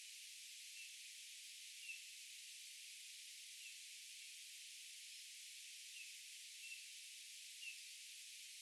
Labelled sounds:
Eurasian Bullfinch (Pyrrhula pyrrhula)
- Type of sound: call
- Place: Augsburg, Siebentischwald, Siebenbrunner Quellflur (north), Germany
- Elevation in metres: 500
- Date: 2012-12-24
- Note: in mixed forest at a 'little heath under care' - sound was trapped ...habi: '7-que.North hl.aben'